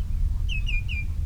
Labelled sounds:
Common Greenshank (Tringa nebularia)
- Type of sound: flight call
- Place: Mas d'Agon, Camargue, France
- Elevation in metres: 0
- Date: 2023-07-24 08:30